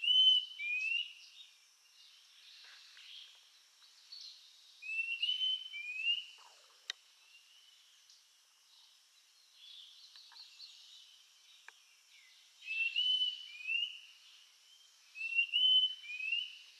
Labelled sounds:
Greater Pewee (Contopus pertinax)